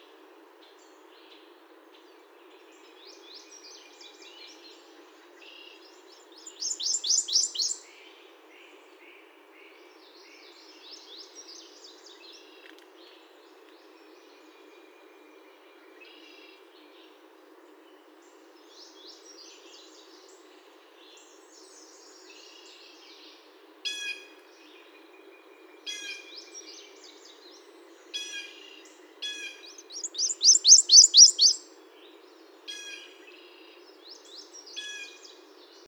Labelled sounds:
Prothonotary Warbler (Protonotaria citrea)
- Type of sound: song